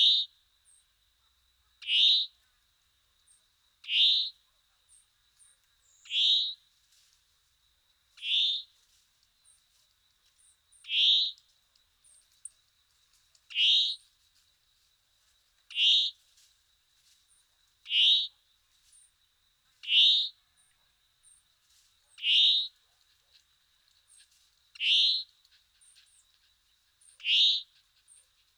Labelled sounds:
Spotted Towhee (Pipilo maculatus)
- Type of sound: call